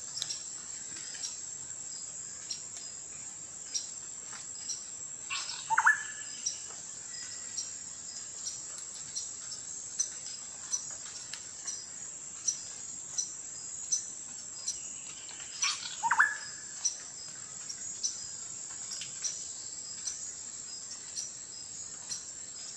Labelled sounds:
Black-bellied Wren (Pheugopedius fasciatoventris)
- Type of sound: song